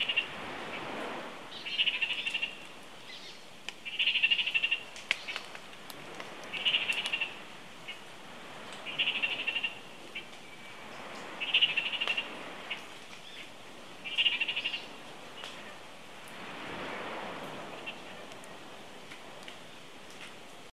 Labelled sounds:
Red-crowned Parakeet (Cyanoramphus novaezelandiae)